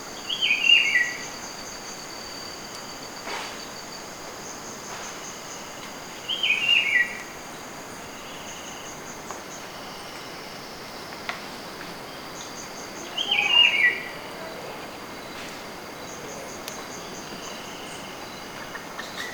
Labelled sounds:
Black-billed Peppershrike (Cyclarhis nigrirostris)
- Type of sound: song